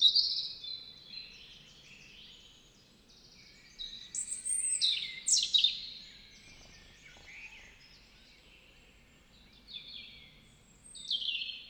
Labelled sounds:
European Robin (Erithacus rubecula)
- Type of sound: song